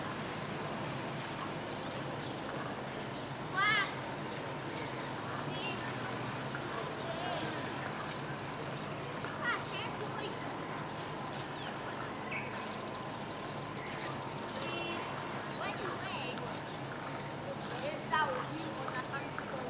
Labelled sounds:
African Palm Swift (Cypsiurus parvus)
- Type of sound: flight call
- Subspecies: brachypterus
- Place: Santo Antonio, Principe, Sao Tome
- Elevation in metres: 110
- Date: 2016-07-13 06:24